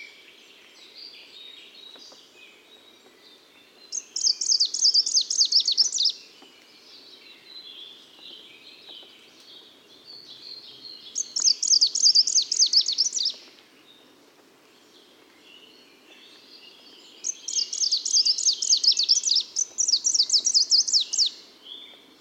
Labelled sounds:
Greenish Warbler (Phylloscopus trochiloides)
- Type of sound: song